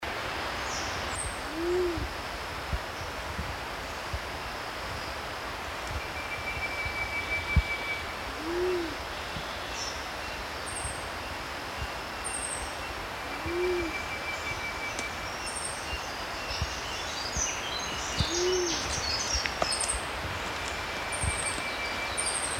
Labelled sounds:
White-bibbed Fruit Dove (Ptilinopus rivoli)
- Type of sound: song
- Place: Papua New Guinea 1 km N 'Warili Lodge', below Tari Gap, Southern Highlands, Papua New Guinea
- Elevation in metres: 1950
- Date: 2006-12-28 10:30